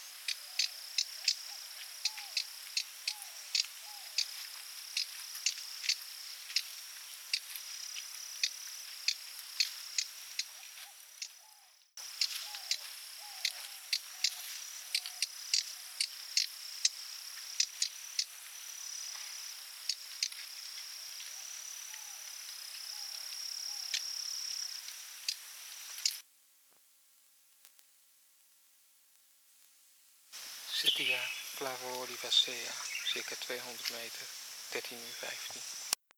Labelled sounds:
Aberrant Bush Warbler (Horornis flavolivaceus)
- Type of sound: call